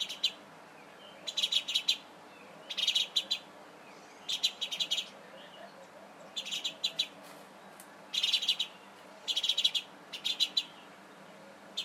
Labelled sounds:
House Sparrow (Passer domesticus)
- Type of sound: alarm call